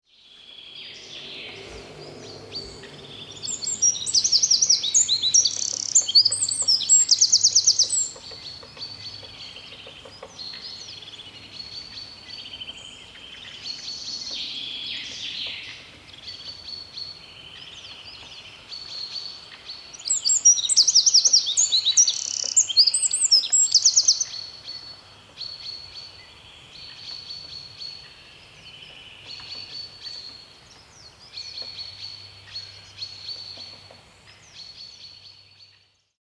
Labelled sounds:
Eurasian Wren (Troglodytes troglodytes)
- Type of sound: song
- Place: Naturpark Stromberg-Heuchelberg, Baden-Württemberg, Germany
- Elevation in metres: 360
- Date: 2015-03-15
- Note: Short burst of song might be reaction to Red Fox sneaking in dense brush nearby. In background alarm calls of Chaffinch. Morning in mixed forest